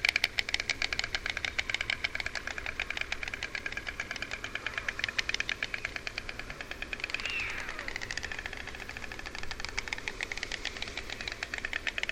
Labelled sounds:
White Stork (Ciconia ciconia)
- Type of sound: begging call